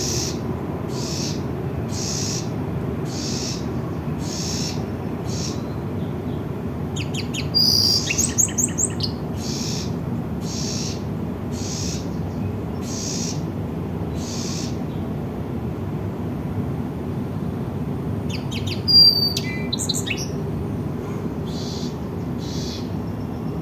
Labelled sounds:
Song Sparrow (Melospiza melodia)
- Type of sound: song